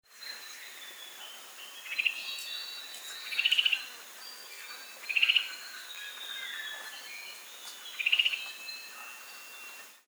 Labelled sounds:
Plain Greenbul (Eurillas curvirostris)
- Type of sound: call
- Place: Budongo Forest, Uganda
- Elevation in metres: 1100
- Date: 2015-03-14 10:21